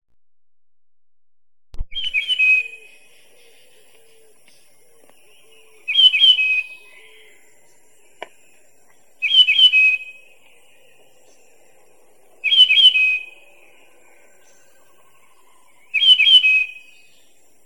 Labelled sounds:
White-breasted Wood Wren (Henicorhina leucosticta)
- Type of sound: song
- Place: Pipeline road - begin, Panama
- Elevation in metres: 20
- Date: 2011-02-27 08:00